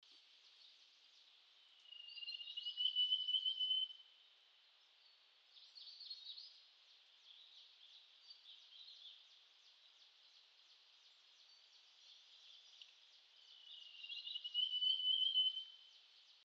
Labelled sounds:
Black-headed Sibia (Heterophasia desgodinsi)
- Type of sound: call
- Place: Hubei Province Shen Nongjia NR, China
- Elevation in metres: 2000
- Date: 2021-05-15 12:42